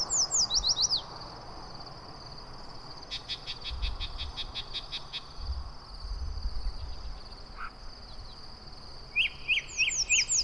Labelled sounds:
Yellow-breasted Chat (Icteria virens)
- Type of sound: song